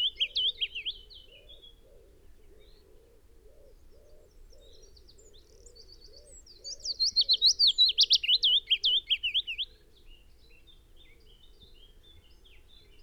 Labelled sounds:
Willow Warbler (Phylloscopus trochilus)
- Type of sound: song